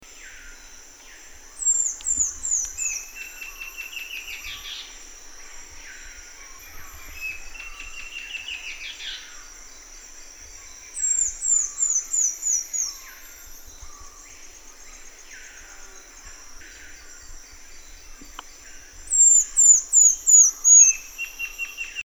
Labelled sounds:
White-eyed Stipplethroat (Epinecrophylla leucophthalma)
- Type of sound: song
- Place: Apuí, State of Amazonas, Brazil
- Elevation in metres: 160
- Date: 2017-06-16 07:00